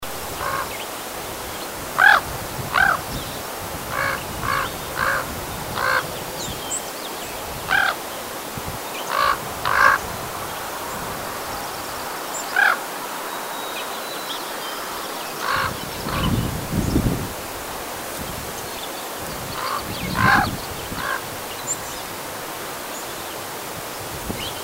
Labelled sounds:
Northern Raven (Corvus corax)
- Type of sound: call
- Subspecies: sinuatus
- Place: Crested Butte, Gunnison County, Colorado, United States
- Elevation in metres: 2450
- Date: 2010-04-20
- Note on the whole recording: Four birds circling overhead